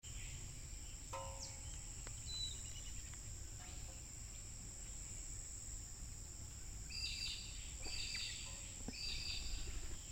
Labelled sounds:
Magpie-lark (Grallina cyanoleuca)
- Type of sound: call, song
- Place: Danbulla, Tablelands Regional, Queensland, Australia
- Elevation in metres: 700
- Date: 2010-10-05 07:00
- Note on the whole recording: In the forested area. There are at least two species of birds